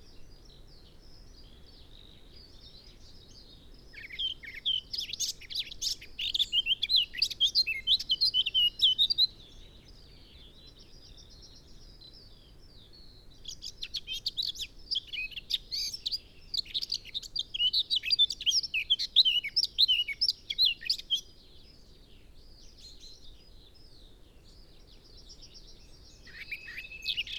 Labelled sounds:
Eurasian Blackcap (Sylvia atricapilla)
- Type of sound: song